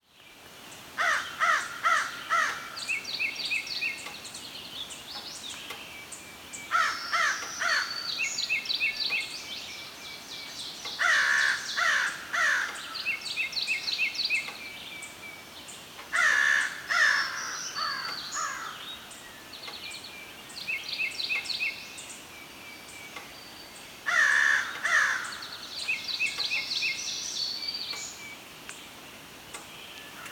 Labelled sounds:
American Crow (Corvus brachyrhynchos)
- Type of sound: call
- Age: adult
- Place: Bad Fork Valley Overlook, Henderson Cty, North Carolina, United States
- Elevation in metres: 1000
- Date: 2020-06-23 6:00
- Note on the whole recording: natural vocalization of 5 flying AMCR